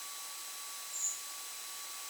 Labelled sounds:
Redwing (Turdus iliacus)
- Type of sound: flight call, nocturnal flight call
- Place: Hov, Uppsala, Uppsala län, Sweden
- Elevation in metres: 30
- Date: 2021-09-27 02:39